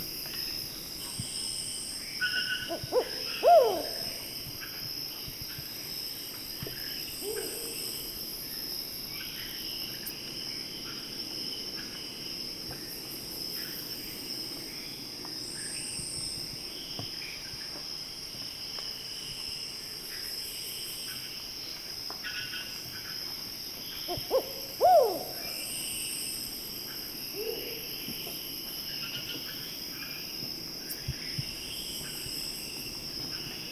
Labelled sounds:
Black-banded Owl (Strix huhula)
- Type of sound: song
- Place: Serranía Sadiri, Madidi NP, La Paz, Bolivia
- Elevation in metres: 900
- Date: 2017-11-06 21:00
- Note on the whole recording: Brilliant bird! In spotlight next to lodge. Low-pass filtered at 400 Hz